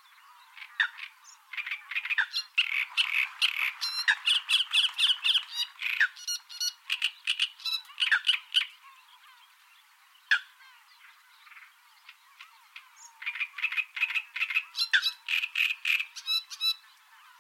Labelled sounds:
Great Reed Warbler (Acrocephalus arundinaceus)
- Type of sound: song